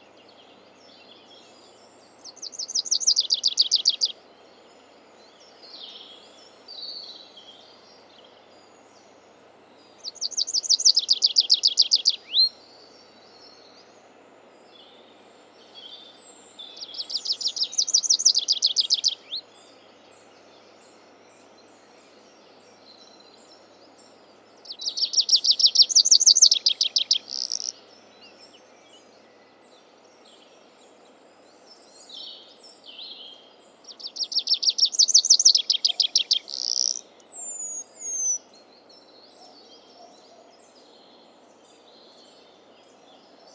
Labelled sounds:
Tree Pipit (Anthus trivialis)